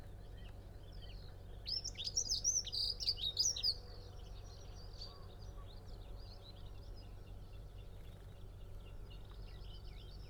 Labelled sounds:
Dunnock (Prunella modularis)
- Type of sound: song
- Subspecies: occidentalis
- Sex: male
- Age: adult
- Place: Ryedale District (near West Lutton), North Yorkshire, England, United Kingdom
- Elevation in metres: 90
- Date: 2022-04-15 09:14